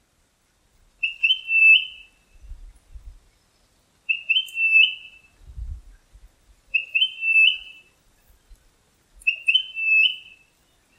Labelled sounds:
Bocage's Bushshrike (Chlorophoneus bocagei)
- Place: Bakoumba, Lekoko, Haut-Ogooue, Gabon
- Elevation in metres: 600
- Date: 2021-05-09 11:00
- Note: From a small thicket next to a path and savannahs